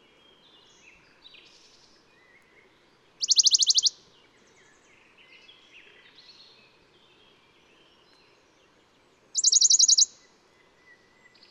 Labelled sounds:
Western Bonelli's Warbler (Phylloscopus bonelli)
- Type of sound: song